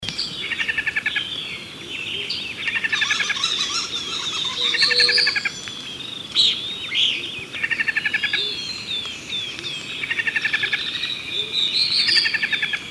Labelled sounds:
Henna-hooded Foliage-gleaner (Clibanornis erythrocephalus)
- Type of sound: song
- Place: Loja: Tambo Negro 10 km E Macará, Ecuador
- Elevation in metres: 650
- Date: 1991-02-04 06:30